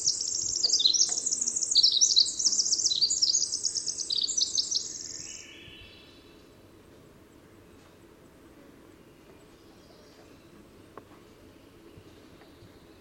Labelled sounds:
Pacific Wren (Troglodytes pacificus)
- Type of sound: song